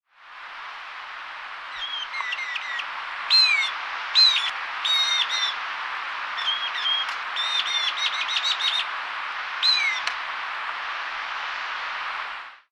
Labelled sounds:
Southern Mountain Cacique (Cacicus chrysonotus)
- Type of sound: call
- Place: Manu Andean Slope, Cuzco, Peru
- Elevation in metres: 1000
- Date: 1995-06-27
- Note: ID certainty 100%. (Archiv. tape 30 side A track 17 seq. A)